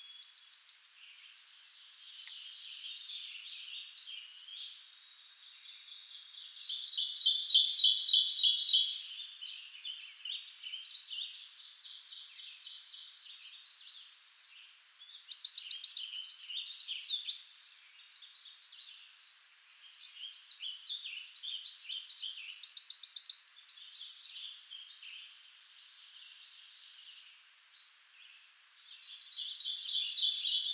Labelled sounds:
Ovenbird (Seiurus aurocapilla)
- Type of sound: song